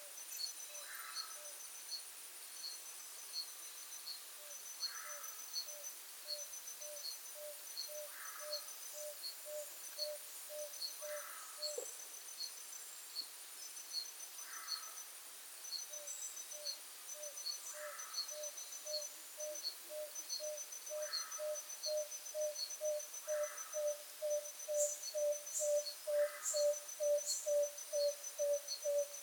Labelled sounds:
Tawny-bellied Screech Owl (Megascops watsonii)
- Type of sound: song